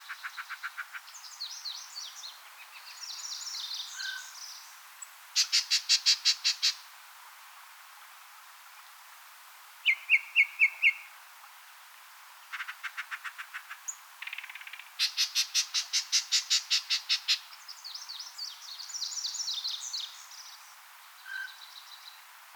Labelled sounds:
Yellow-breasted Chat (Icteria virens)
- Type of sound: song
- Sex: male
- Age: adult
- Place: Bake Oven Creek, Maupin, Wasco County, Oregon, United States
- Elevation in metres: 280
- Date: 2020-06-11 14:29